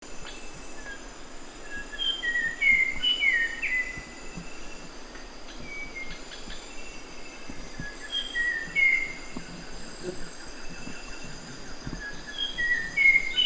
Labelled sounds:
Red-crowned Ant Tanager (Habia rubica)
- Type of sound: song
- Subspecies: peruviana
- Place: Ramal Seringal Cachoeira, Xapuri, Acre, Brazil
- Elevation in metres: 260
- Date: 2013-06-25 06:00